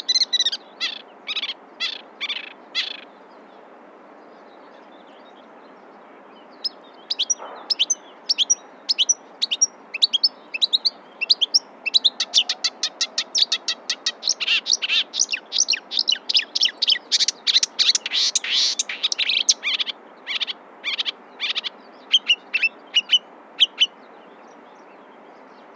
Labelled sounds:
Marsh Warbler (Acrocephalus palustris)
- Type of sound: song